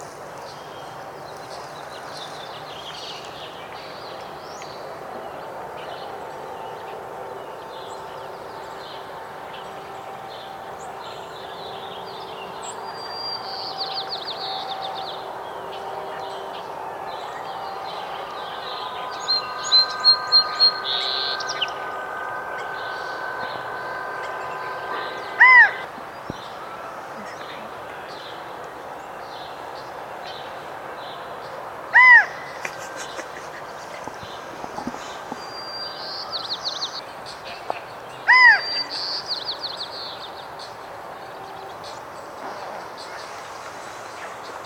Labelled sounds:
California Quail (Callipepla californica)
- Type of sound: call